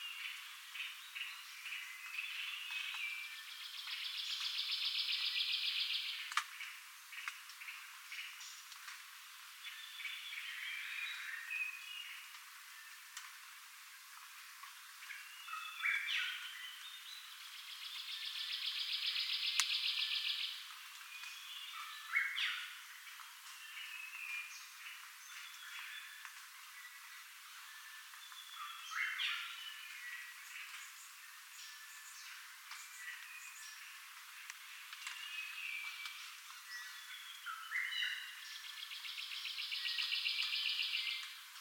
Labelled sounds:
Evergreen Forest Warbler (Bradypterus lopezi)
- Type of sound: song